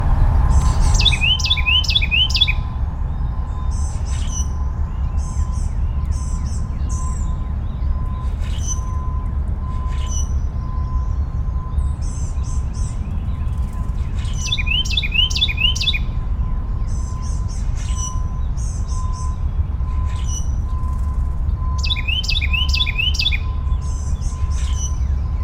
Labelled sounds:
Carolina Wren (Thryothorus ludovicianus)
- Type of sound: song
- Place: Lake Artemesia Natural Area, Prince George's County, Maryland, United States
- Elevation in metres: 20
- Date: 2019-05-02 07:01